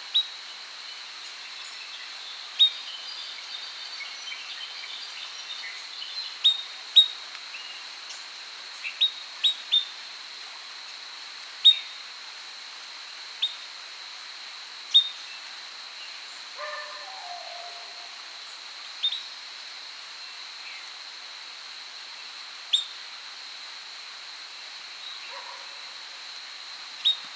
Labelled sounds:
Hooded Grosbeak (Hesperiphona abeillei)
- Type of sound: call